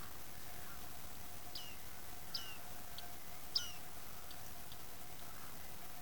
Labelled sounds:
Bearded Reedling (Panurus biarmicus)
- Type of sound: call
- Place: Tacumshin Lake (East End), County Wexford, Ireland
- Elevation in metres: 0
- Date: 2024-01-14 08:00